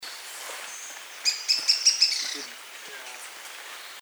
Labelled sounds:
Plumbeous-crowned Tyrannulet (Phyllomyias plumbeiceps)
- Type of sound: dawn song
- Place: Below Alto Mayo mirador, San Martin, Peru
- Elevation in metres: 1700
- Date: 2015-07-28 06:00